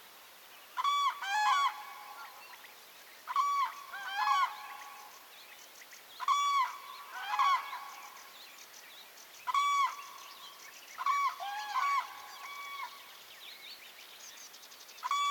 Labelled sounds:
Common Crane (Grus grus)